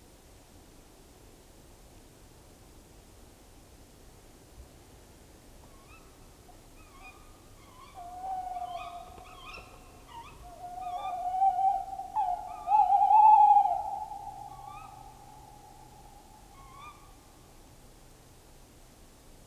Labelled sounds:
Tawny Owl (Strix aluco)